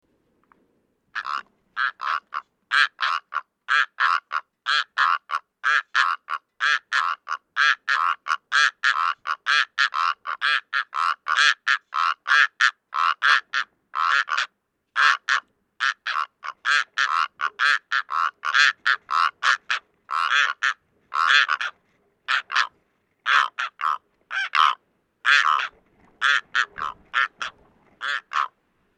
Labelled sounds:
Karoo Korhaan (Eupodotis vigorsii)
- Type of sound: call
- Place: Karoo National Park, Western Cape, South Africa
- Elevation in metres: 950
- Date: 2015-09-19 17:20
- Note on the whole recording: calls from a pair of birds on the ground in an open, short karoo scrub